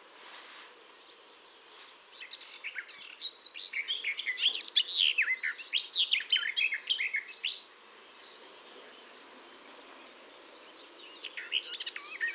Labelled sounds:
Garden Warbler (Sylvia borin)
- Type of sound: song